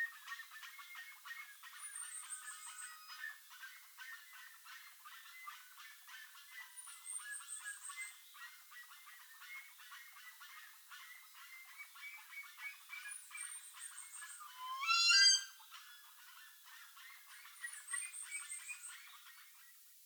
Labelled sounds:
Cauca Guan (Penelope perspicax)